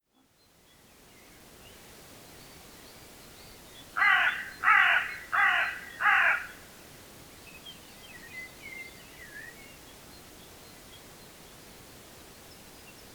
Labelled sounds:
Carrion Crow (Corvus corone)
- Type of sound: call
- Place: Sobrarbe (near Puértolas), Huesca, Aragón, Spain
- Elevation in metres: 1400
- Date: 2021-05-20 06:30